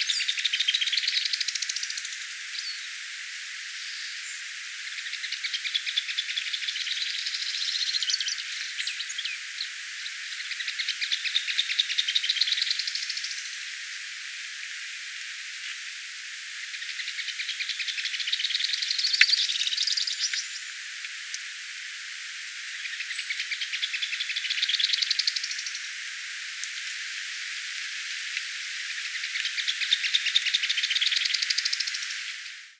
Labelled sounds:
Dusky-tailed Canastero (Pseudasthenes humicola)